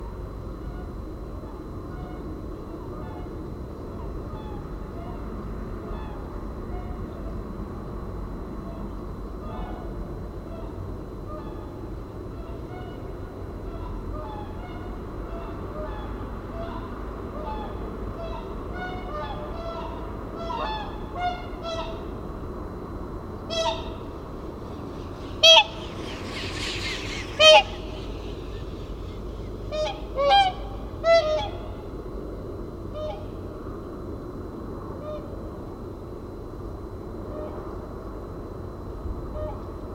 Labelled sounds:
Whooper Swan (Cygnus cygnus)
- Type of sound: nocturnal flight call
- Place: Wieringerwerf, Hollands Kroon, Noord-Holland, Netherlands
- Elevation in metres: 0
- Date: 2022-11-20 00:15